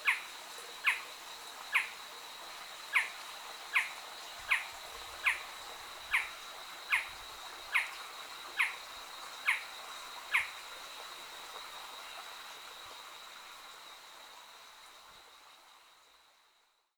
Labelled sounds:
Rufous-vented Tapaculo (Scytalopus femoralis)
- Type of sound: song